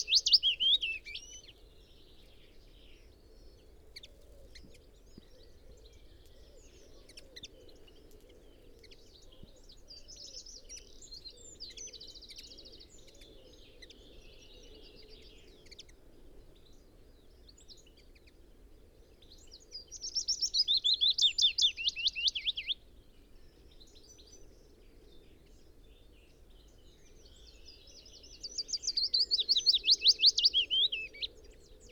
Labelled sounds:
Willow Warbler (Phylloscopus trochilus)
- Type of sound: song